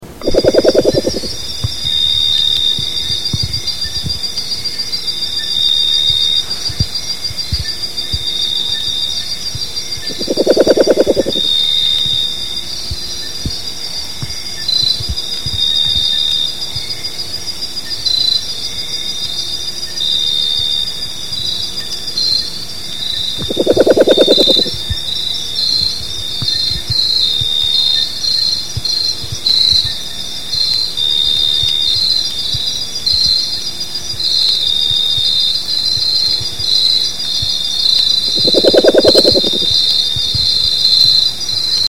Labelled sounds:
Tawny-browed Owl (Pulsatrix koeniswaldiana)
- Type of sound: song
- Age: adult
- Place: Boa Nova, Bahia, Brazil
- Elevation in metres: 650
- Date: 2011-07-14 19:30